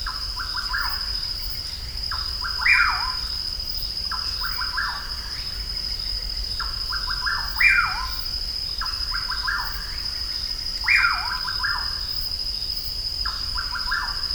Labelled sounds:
Pauraque (Nyctidromus albicollis)
- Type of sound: song